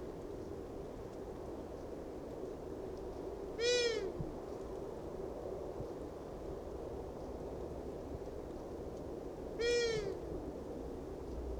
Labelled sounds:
Long-eared Owl (Asio otus)
- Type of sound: song